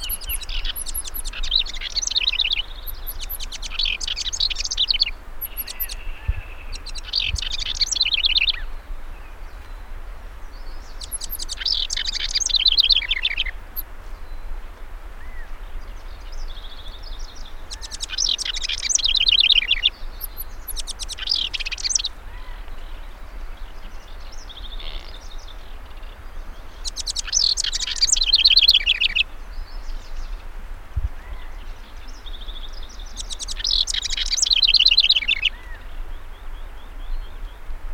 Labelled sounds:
House Wren (Troglodytes aedon)
- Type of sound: song